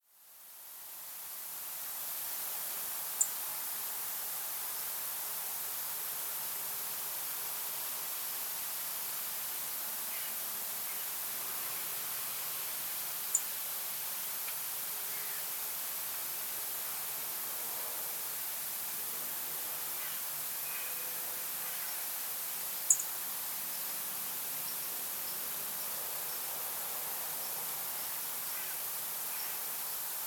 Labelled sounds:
Song Thrush (Turdus philomelos)
- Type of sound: flight call
- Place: Hägendorf, Olten, Solothurn, Switzerland
- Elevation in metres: 500
- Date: 2017-09-05 05:30